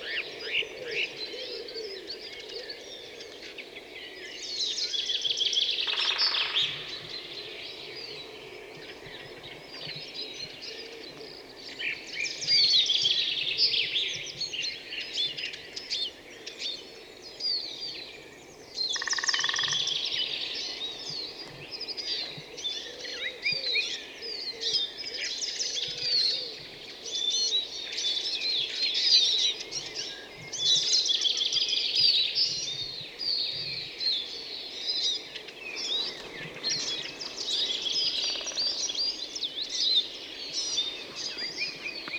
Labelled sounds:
Eurasian Three-toed Woodpecker (Picoides tridactylus)
- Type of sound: drumming